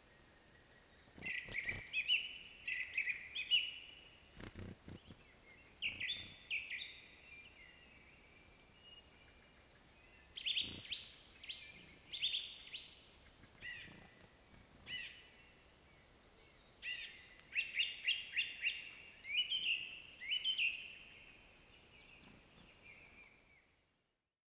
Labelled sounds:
Goldcrest (Regulus regulus)
- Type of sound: call